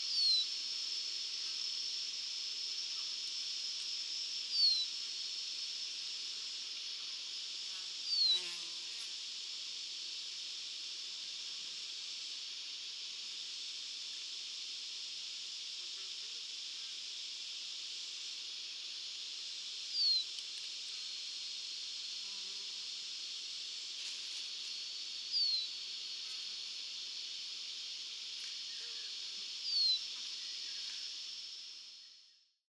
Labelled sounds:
Wood Pipit (Anthus nyassae)
- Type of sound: call